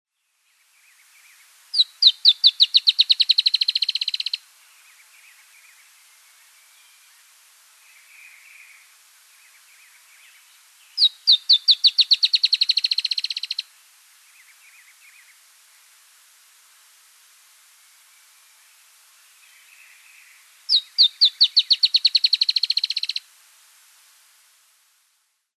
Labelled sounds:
Dusky-tailed Antbird (Drymophila malura)
- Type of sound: song
- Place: Salto Encantado, Misiones, Argentina
- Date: 1990-10-14